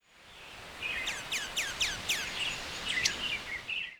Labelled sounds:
Mauritius Fody (Foudia rubra)
- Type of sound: call
- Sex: male
- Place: Alexandra Falls, Black River Gorges National Park, Savanne District, Mauritius
- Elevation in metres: 650
- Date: 2017-10-03 09:05